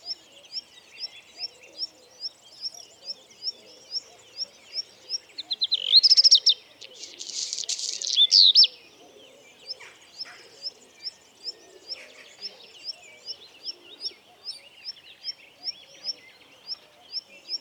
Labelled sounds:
Black Redstart (Phoenicurus ochruros)
- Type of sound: song